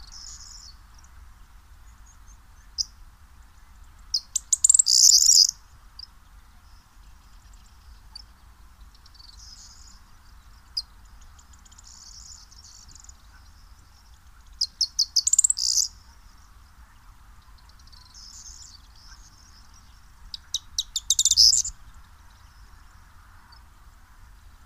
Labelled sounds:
Corn Bunting (Emberiza calandra)